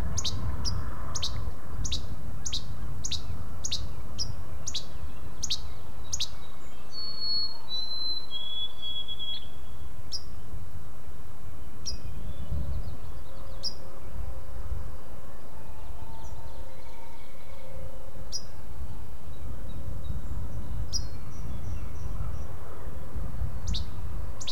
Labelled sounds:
Least Flycatcher (Empidonax minimus)